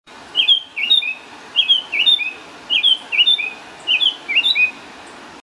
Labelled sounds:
Grey-breasted Wood Wren (Henicorhina leucophrys)
- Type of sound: song
- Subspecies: leucophrys
- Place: Guasca, Cundinamarca, Colombia
- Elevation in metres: 2900
- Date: 2015-04-04 10:00